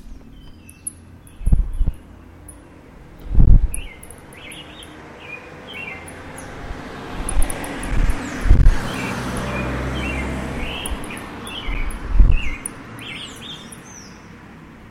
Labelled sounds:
Black-billed Thrush (Turdus ignobilis)
- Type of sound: dawn song